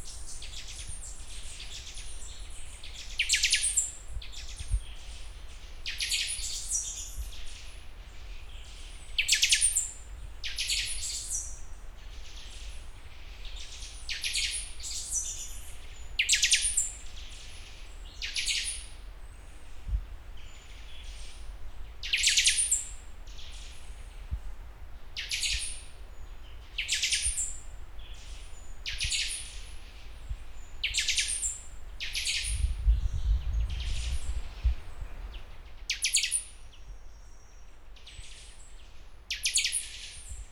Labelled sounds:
Buffy-fronted Seedeater (Sporophila frontalis)
- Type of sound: song